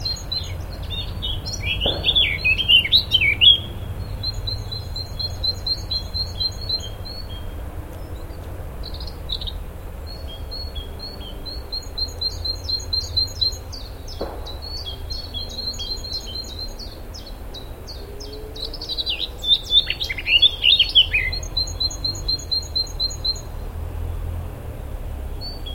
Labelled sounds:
Eurasian Blackcap (Sylvia atricapilla)
- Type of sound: call
- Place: Netherlands Oostduinen, Meijendel, Den Haag, Netherlands
- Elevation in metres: 0
- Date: 2011-04-25 14:00